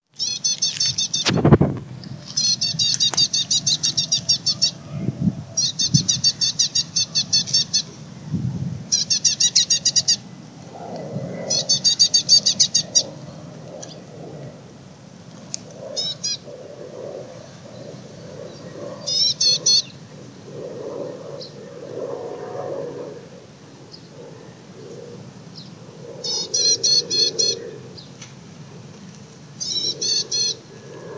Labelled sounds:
Ashy Prinia (Prinia socialis)
- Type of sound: call
- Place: Adyar Estuary, India
- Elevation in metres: 0
- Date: 2016-10-15 08:44